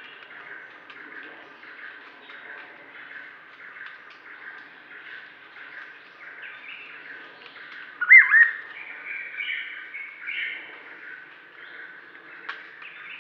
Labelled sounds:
Bar-bellied Pitta (Hydrornis elliotii)
- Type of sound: song